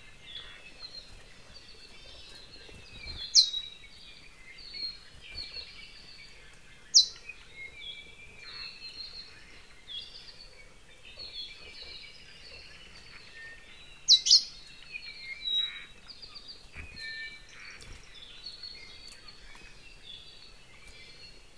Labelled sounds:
Hawaii Creeper (Loxops mana)
- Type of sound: call